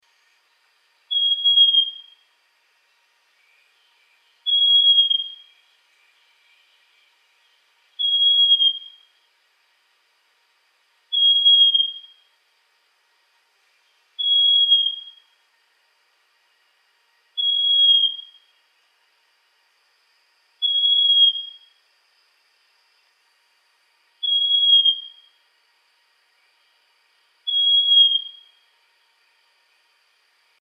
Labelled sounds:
Eyebrowed Wren-Babbler (Napothera epilepidota)
- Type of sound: song
- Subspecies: hainana
- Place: Jianfengling, Hainan, China
- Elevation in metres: 1000
- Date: 2023-09-14 11:30